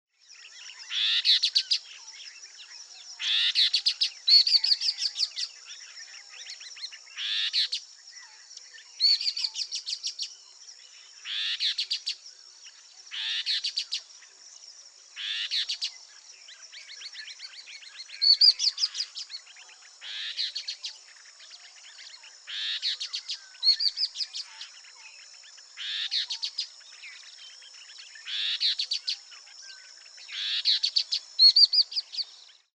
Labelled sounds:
Chestnut-capped Babbler (Timalia pileata)